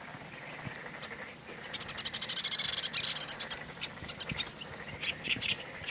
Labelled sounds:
Little Tern (Sternula albifrons)
- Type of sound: call
- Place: Gimje-si, Jeollabuk-do, South Korea
- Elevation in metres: 0
- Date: 2021-06-12 07:30